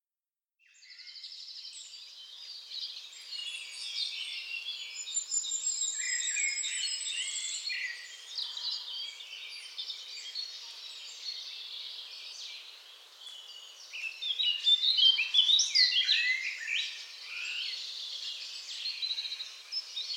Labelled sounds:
Common Firecrest (Regulus ignicapilla)
- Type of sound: song
- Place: Neede, Berkelland, Gelderland, Netherlands
- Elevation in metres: 20
- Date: 2020-05-03 00:00